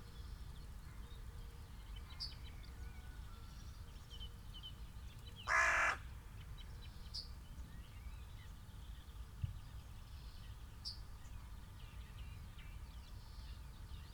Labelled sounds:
Carrion Crow (Corvus corone)